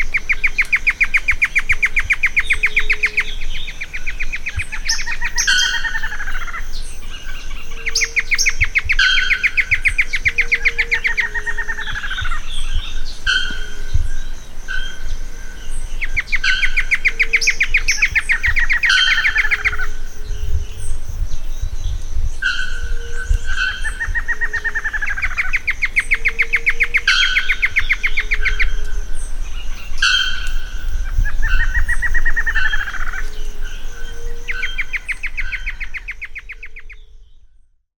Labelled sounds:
Black-hooded Antwren (Formicivora erythronotos)
- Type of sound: song